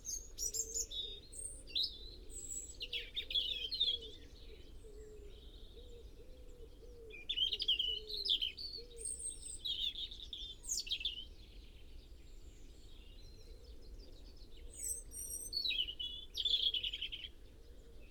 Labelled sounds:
European Robin (Erithacus rubecula)
- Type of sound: song